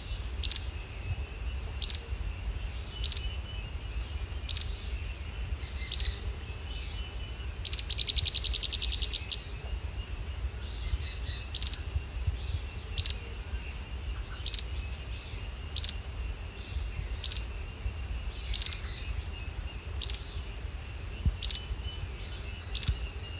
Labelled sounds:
White-throated Tyrannulet (Mecocerculus leucophrys)
- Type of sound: dawn song